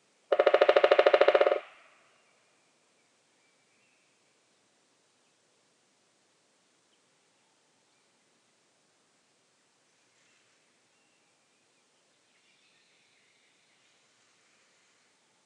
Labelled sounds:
Eurasian Three-toed Woodpecker (Picoides tridactylus)
- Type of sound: drumming